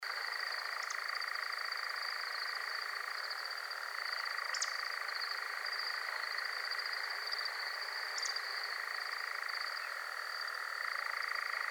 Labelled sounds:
Eurasian Woodcock (Scolopax rusticola)
- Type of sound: flight call, nocturnal flight call, song
- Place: Hamert, Looierheide, Wellerlooi, Bergen, Limburg, Netherlands
- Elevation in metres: 20
- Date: 2020-05-09 22:00